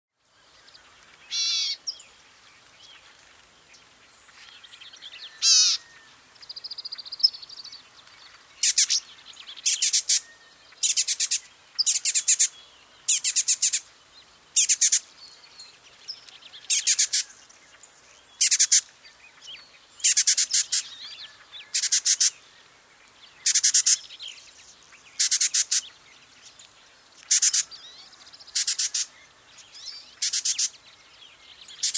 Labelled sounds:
House Wren (Troglodytes aedon)
- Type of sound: call
- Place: Bird and Butterfly Garden, Tijuana River Valley Regional Park, San Diego Co, California, United States
- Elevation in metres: 10
- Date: 2021-09-05 07:14